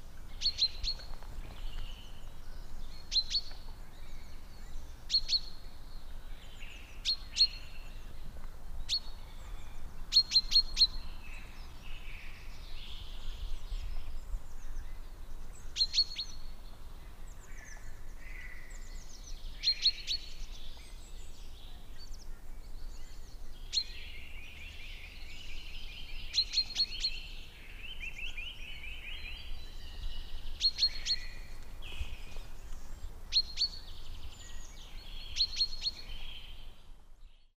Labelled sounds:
Common Chaffinch (Fringilla coelebs)
- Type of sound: call